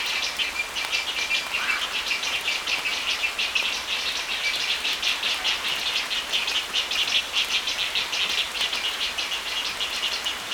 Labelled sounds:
Grey Heron (Ardea cinerea)